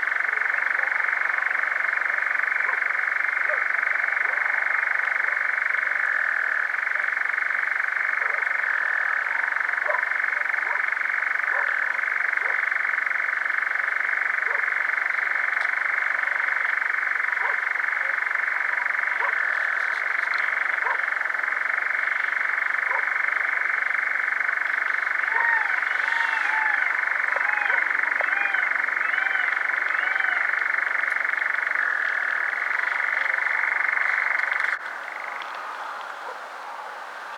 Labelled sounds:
European Nightjar (Caprimulgus europaeus)
- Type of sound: song